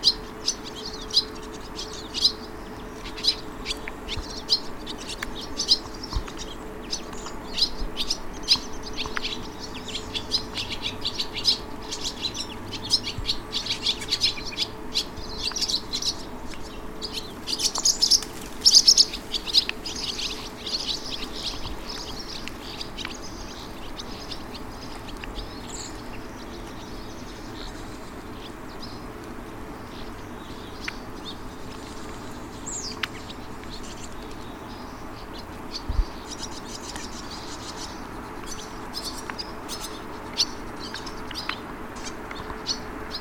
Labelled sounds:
Barn Swallow (Hirundo rustica)
- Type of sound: adults and juveniles Recorded on a Marantz PMD661 recorder using a Sennheiser ME66 microphone. playback-used:no